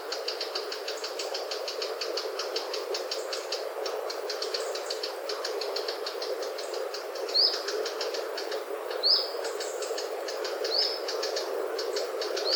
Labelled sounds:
Common Chiffchaff (Phylloscopus collybita)
- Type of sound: call